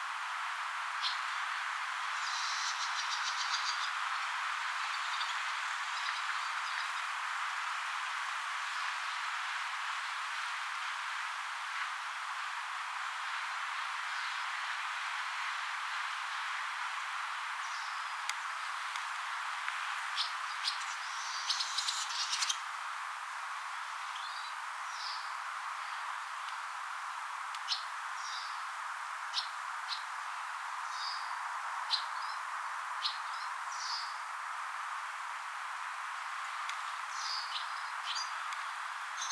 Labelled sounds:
Barn Swallow (Hirundo rustica)
- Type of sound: call
- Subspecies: tytleri
- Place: Rechka Mishiha village at Baikal Ringing Station, Tankhoy, Irkutsk, Russian Federation
- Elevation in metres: 461
- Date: 2018-05-27 10:44
- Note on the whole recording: Volume increase and high pass using Audacity. Inspecting possible nesting site under roof of house